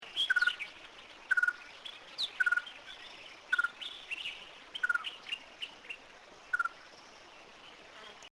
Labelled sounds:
Yellow-fronted Tinkerbird (Pogoniulus chrysoconus)
- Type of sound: song
- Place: Botanical Gardens, University of Ghana, Accra, Ghana
- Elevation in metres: 70
- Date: 2013-06-30 07:30
- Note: possibly Speckled Tinkerbird?